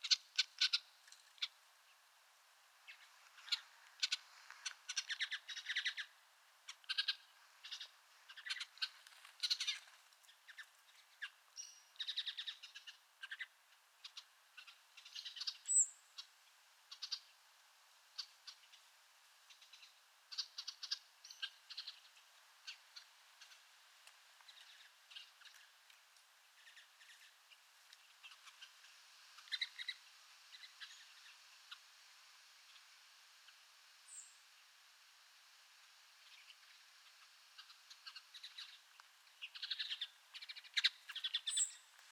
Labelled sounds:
Western Bluebird (Sialia mexicana)
- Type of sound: call